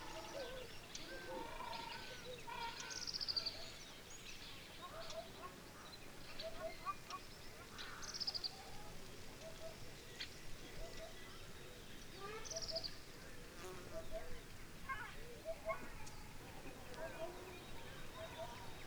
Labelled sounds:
Yellow-eyed Pigeon (Columba eversmanni)